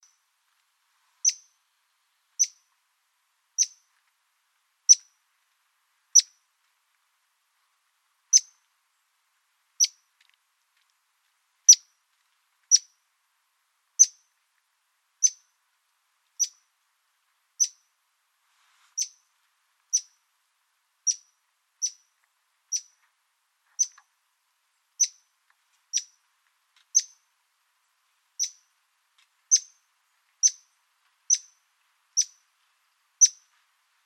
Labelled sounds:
White-browed Spinetail (Hellmayrea gularis)
- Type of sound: call
- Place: Zamora-Chinchipe: Tapichalaca reserve, Ecuador
- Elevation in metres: 2500
- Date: 2015-07-18 15:00